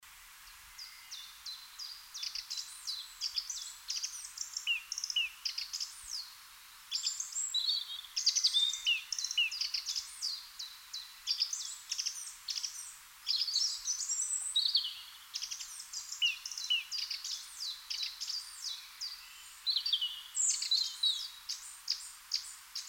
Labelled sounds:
Eurasian Blackcap (Sylvia atricapilla)
- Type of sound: song
- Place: Tatzelwurm trail, Oberbayern, Bayern, Germany
- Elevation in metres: 800
- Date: 2017-05-18 08:00
- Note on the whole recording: This seems to me like a Marsh Warbler, the only problem is that I'm used to see the Marsh warblers singing from bushes near water or humid areas. This bird was singing from a medium/tall size tree, in a mixed forest. Same bird as XC385725 and XC385726. Editing: High-pass filter, cutoff frequency 1kHz, some amplification. Equipment: Olympus WS-822 digital recorder with Audio-technica ATR 6550 shotgun